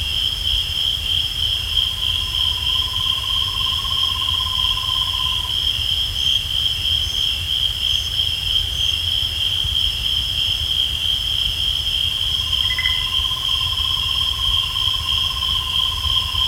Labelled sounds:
Buff-fronted Owl (Aegolius harrisii)
- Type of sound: song